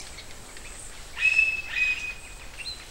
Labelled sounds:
Blond-crested Woodpecker (Celeus flavescens)
- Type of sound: ID certainty 100%. (Archiv. tape 323 side A track 13 seq. A)